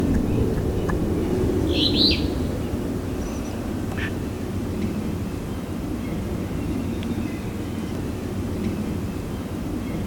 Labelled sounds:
Alder Flycatcher (Empidonax alnorum)
- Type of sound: song
- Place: Anchorage, Anchorage, Alaska, United States
- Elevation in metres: 10
- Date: 2022-06-23 09:30